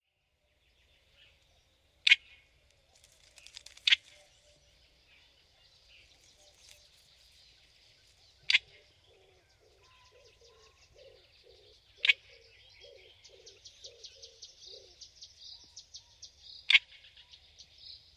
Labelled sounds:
Oriental Reed Warbler (Acrocephalus orientalis)
- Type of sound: call
- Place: Muraviovka Park, Russian Federation
- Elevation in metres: 120
- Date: 2016-06-05 18:35